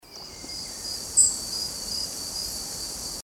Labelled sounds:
Bronzy Inca (Coeligena coeligena)
- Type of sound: call
- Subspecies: ferruginea
- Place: Reserva La Forzosa (Vereda Roble arriba), Anori, Antioquia, Colombia
- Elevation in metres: 1800
- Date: 2000-06-05 07:00